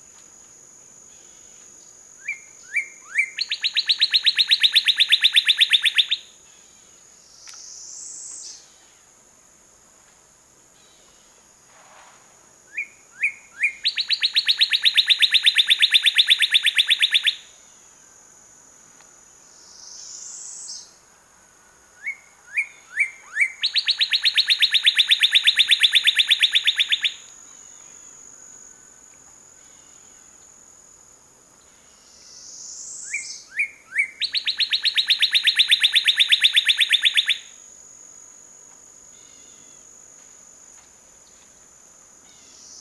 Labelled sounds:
Northern Cardinal (Cardinalis cardinalis)
- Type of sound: song